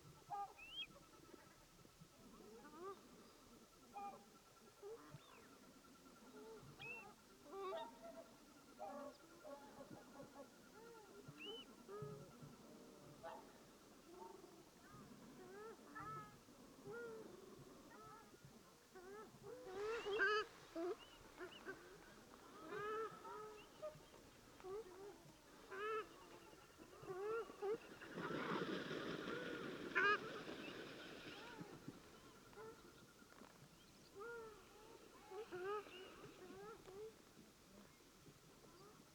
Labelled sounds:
Pacific Golden Plover (Pluvialis fulva)
- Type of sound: flight call